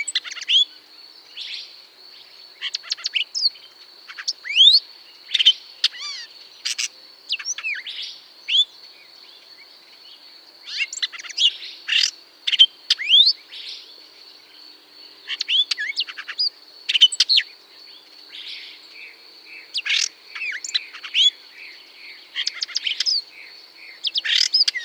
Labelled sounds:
Hooded Oriole (Icterus cucullatus)
- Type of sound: dawn song